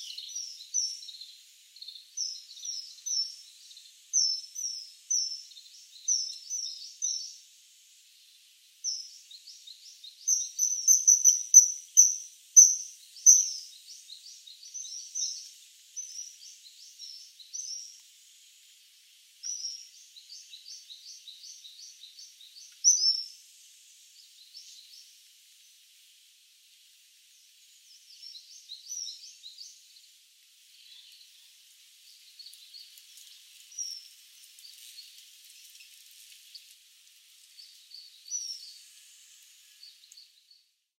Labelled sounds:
Common Kingfisher (Alcedo atthis)
- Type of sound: call